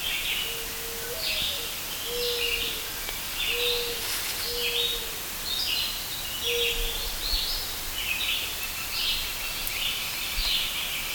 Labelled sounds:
Mourning Dove (Zenaida macroura)
- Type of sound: song
- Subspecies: carolinensis
- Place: Sal J. Prezioso Mountain Lakes Park, North Salem, New York, United States
- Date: 2016-06-11 05:30